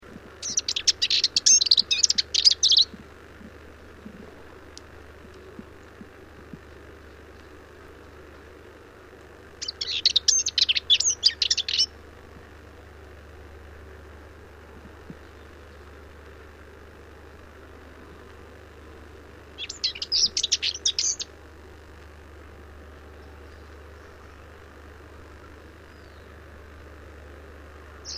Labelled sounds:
Eastern Subalpine Warbler (Curruca cantillans)
- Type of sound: song
- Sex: male
- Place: Vilamajor, L'Anoia, Catalunya, Spain
- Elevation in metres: 700
- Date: 2015-04-08 14:09
- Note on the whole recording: Same bird in XC234738